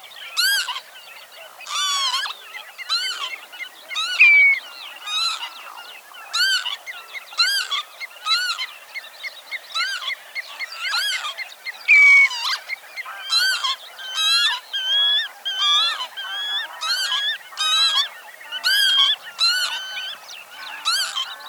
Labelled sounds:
Northern Lapwing (Vanellus vanellus)
- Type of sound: call